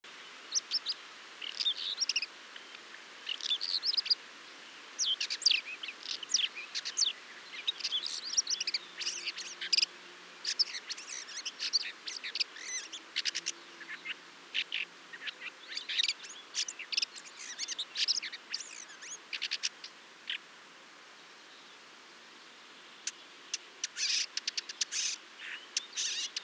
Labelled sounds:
Red-backed Shrike (Lanius collurio)
- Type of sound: song
- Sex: male
- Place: Warszawa (near Warsaw), Warszawa, Masovian Voivodeship, Poland
- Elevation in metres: 80
- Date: 2013-05-10 15:00
- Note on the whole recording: Lonely male, some delays while bird was hunting was catted off, just after arrival